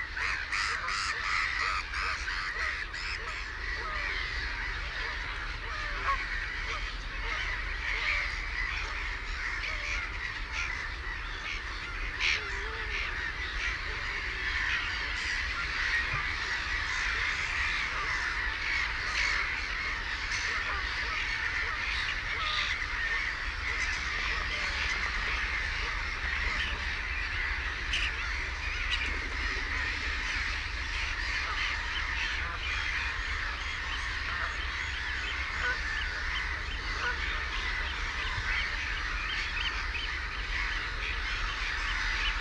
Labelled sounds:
Black-headed Gull (Chroicocephalus ridibundus)